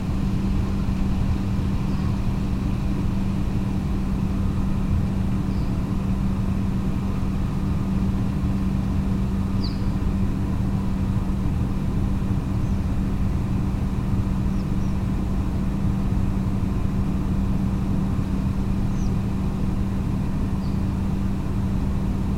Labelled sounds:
Ortolan Bunting (Emberiza hortulana)
- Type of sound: nocturnal flight call
- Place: Skanörs södra stadspark, Vellinge Municipality, Skåne län, Sweden
- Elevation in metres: 0
- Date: 2020-08-25 00:48
- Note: 4 calls with Tree Pipit calls in between them